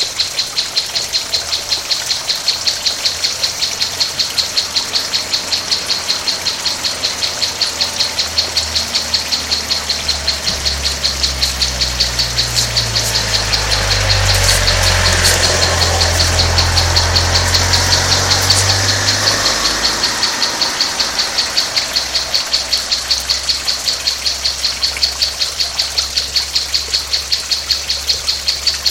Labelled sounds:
Mouse-colored Tapaculo (Scytalopus speluncae)
- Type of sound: song